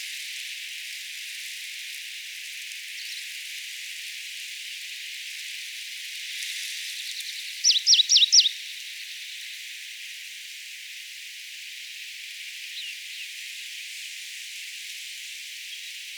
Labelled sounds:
Dusky Warbler (Phylloscopus fuscatus)
- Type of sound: song